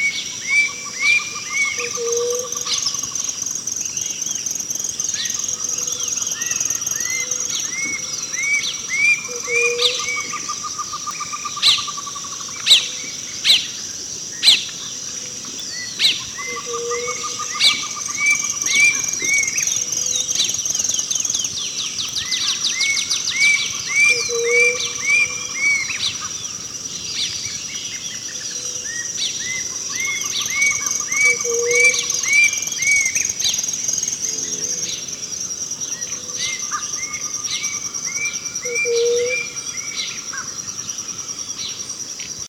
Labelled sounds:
Ochraceous Attila (Attila torridus)
- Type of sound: song